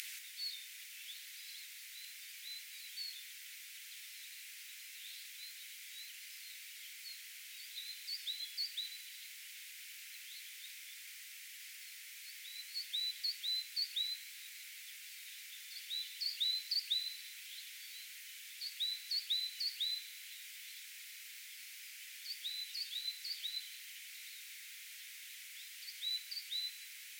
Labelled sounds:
Coal Tit (Periparus ater)
- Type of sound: song
- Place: Siebentischwald, Augsburg, Bavarian Swabia, Bavaria(katta 1), Germany
- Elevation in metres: 500
- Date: 2016-02-09 14:00